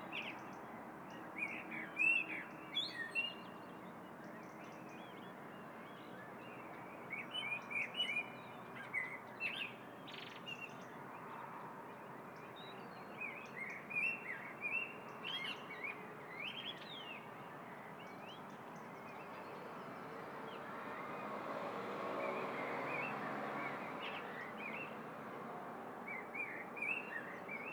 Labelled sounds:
Common Blackbird (Turdus merula)
- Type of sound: song